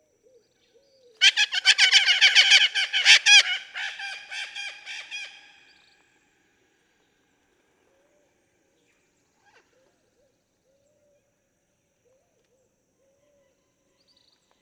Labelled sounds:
Cuban Amazon (Amazona leucocephala)
- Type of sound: call